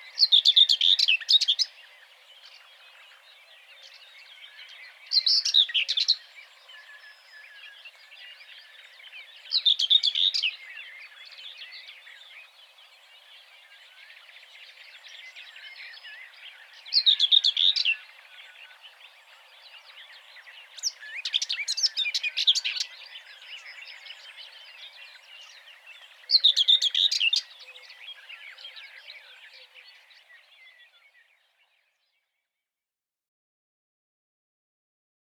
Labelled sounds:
Common Whitethroat (Curruca communis)
- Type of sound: song